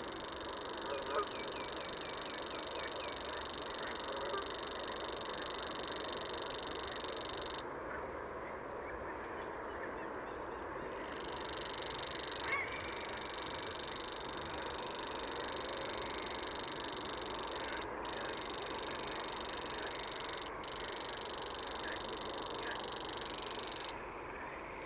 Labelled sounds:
Common Grasshopper Warbler (Locustella naevia)
- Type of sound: song